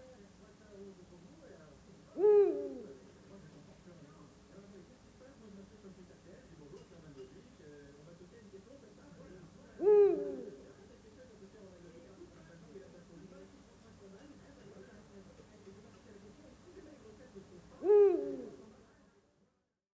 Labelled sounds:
Eurasian Eagle-Owl (Bubo bubo)
- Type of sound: song